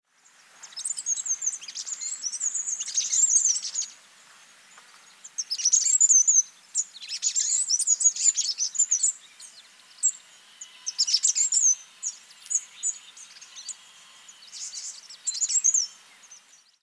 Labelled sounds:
Southern Double-collared Sunbird (Cinnyris chalybeus)
- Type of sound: song
- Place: Langebaan Country Estate, Western Cape, South Africa
- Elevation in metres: 10
- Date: 2017-04-20 10:00
- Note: Various song-type vocalisations from a male